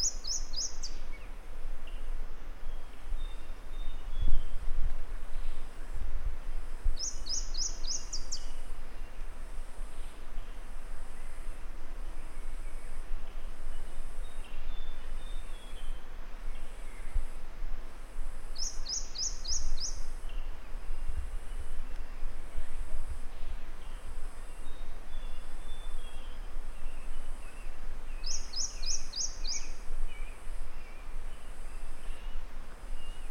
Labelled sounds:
Mistletoebird (Dicaeum hirundinaceum)
- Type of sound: song